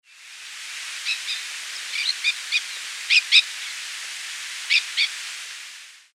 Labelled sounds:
Maroon-bellied Parakeet (Pyrrhura frontalis)
- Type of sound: song
- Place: Establecimiento Los Picasos, Tres Marias, Formosa, Argentina
- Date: 2005-10-20